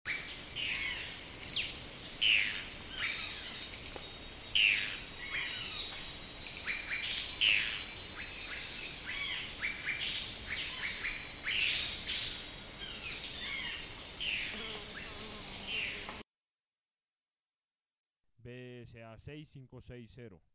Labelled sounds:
White-plumed Antbird (Pithys albifrons)
- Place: PNN Chiribiquete, cunaré- Amú, Colombia
- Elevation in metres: 350
- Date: 2001-01-02